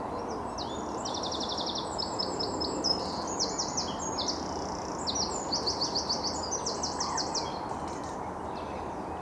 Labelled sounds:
Eurasian Wren (Troglodytes troglodytes)
- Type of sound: flight call, nocturnal flight call, song
- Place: Saclay, Essonne, Île-de-France, France
- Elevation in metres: 150
- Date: 2018-04-06 01:00